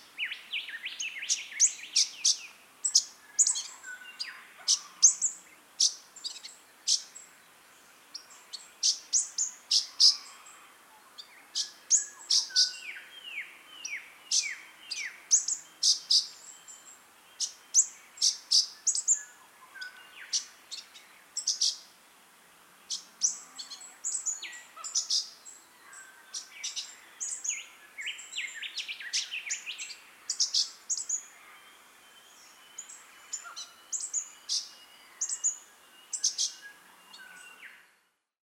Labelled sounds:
Brown Thornbill (Acanthiza pusilla)
- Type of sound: call